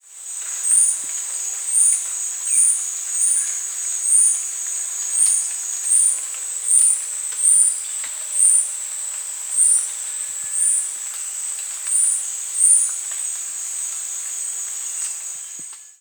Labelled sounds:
Blue-chinned Sapphire (Chlorestes notata)
- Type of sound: song
- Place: Roura, Beauséjour, French Guiana
- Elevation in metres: 110
- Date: 2020-06-12 18:00